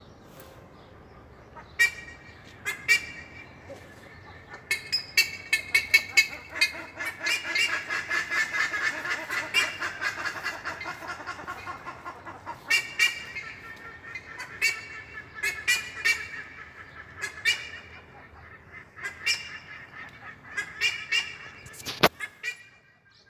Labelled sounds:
Black-faced Ibis (Theristicus melanopis)
- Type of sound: call, flight call
- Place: Osorno, Osorno, Región de los Lagos, Chile
- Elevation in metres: 50
- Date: 2018-10-18 14:30
- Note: Flight calls and roosting calls from a medium size colony in big trees of the cemetery